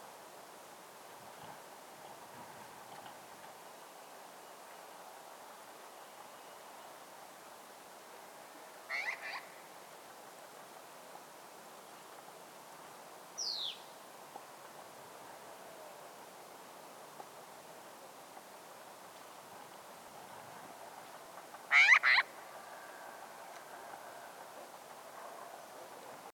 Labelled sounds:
Asir Magpie (Pica asirensis)
- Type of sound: call